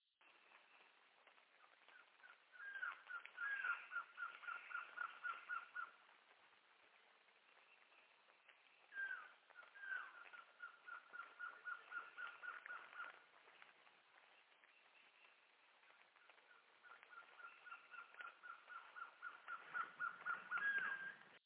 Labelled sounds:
Gartered Trogon (Trogon caligatus)
- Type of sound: song
- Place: Fort San Lorenzo, Colon, Panama
- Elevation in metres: 10
- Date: 2014-01-14 10:30